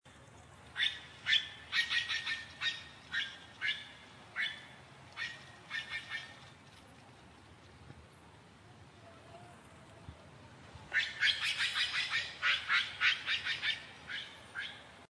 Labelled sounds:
Red-rumped Cacique (Cacicus haemorrhous)
- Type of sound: call
- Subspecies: affinis
- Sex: male
- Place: Itatiaia NP, RJ (Trilha tres Picos), Brazil
- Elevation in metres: 1200
- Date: 2000-07-22 07:30
- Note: Calls from a solitary male cacique. Tall native forest with palms (Euterpe)